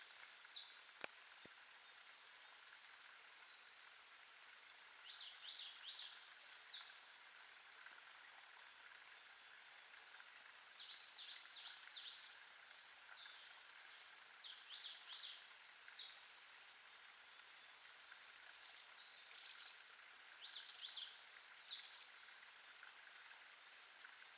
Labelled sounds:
Eastern Crowned Warbler (Phylloscopus coronatus)
- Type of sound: song
- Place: Yacho-no-mori, Karuizawa, Nagano Prefecture, Japan
- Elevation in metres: 1000
- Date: 2023-06-01 05:41